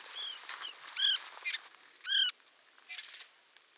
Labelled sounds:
Pere David's Snowfinch (Pyrgilauda davidiana)
- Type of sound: flight call, "sparrow call"
- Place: Ögiy, Ulziit, Arkhangai, Mongolia
- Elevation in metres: 1300
- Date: 2022-09-09 08:00